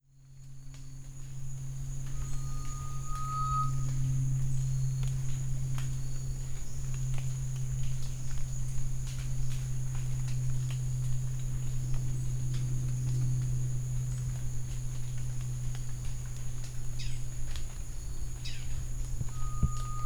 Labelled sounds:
Garnet Pitta (Erythropitta granatina)
- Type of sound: call
- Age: adult
- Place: Taman Negara National Park, Pahang, Malaysia
- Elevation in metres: 110
- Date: 2022-12-21 11:00
- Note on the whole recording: Calls from bird near boardwalk on swamp loop, calling back to playback. Seen, but it was a damn close call